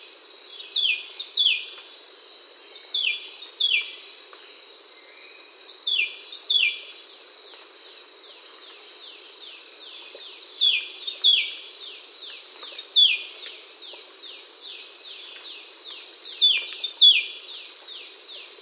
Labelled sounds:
Temminck's Babbler (Pellorneum pyrrogenys)
- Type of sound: song
- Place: Cikaniki Research Station, Gunung Halimun Salak NP, Nanggung, Bogor, Jawa Barat, Indonesia
- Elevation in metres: 1100
- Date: 2019-07-01 08:00